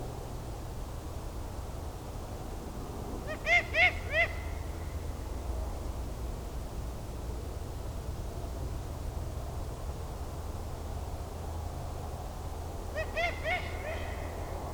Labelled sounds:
Eurasian Eagle-Owl (Bubo bubo)
- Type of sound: alarm call